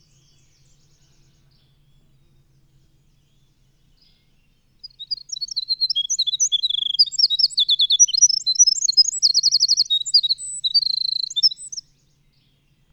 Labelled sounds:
Winter Wren (Troglodytes hiemalis)
- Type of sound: song